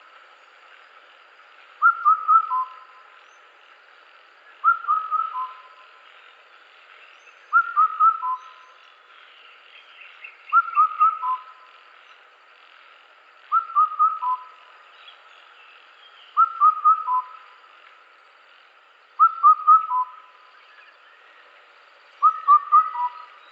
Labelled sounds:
Indian Cuckoo (Cuculus micropterus)
- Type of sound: song
- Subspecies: micropterus
- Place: Changde, Hunan, China
- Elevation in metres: 40
- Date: 2017-05-22 13:00
- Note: In plantation. Normalised, 8dB NR, 24dB HP 600Hz